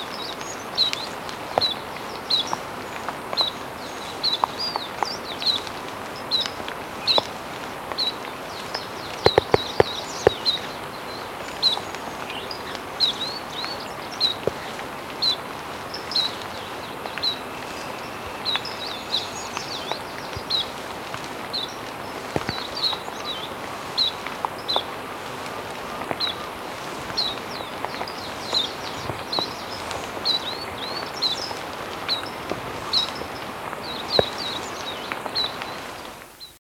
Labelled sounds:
Orange-banded Flycatcher (Nephelomyias lintoni)
- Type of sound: dawn song